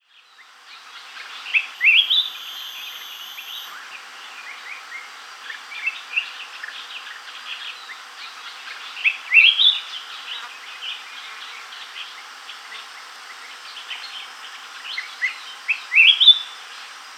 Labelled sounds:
Black-crested Bulbul (Rubigula flaviventris)
- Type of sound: song
- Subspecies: vantynei
- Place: Huay Laeng Royal Project, Wiang Kaen District, Chiang Rai, Thailand
- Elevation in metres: 950
- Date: 2023-05-21 08:23